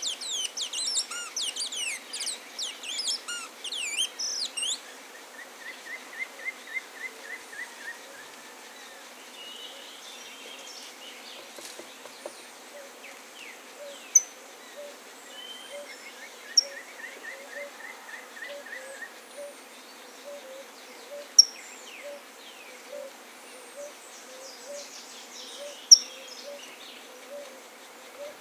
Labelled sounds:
Saffron Finch (Sicalis flaveola)
- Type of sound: song